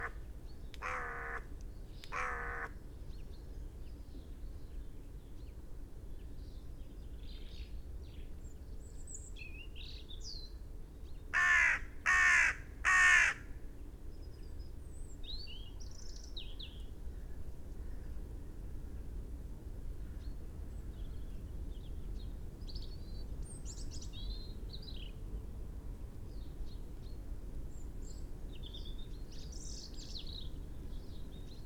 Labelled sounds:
Carrion Crow (Corvus corone)
- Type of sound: call
- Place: Ryedale District (near West Heslerton), North Yorkshire, England, United Kingdom
- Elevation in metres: 160
- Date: 2017-10-25 09:09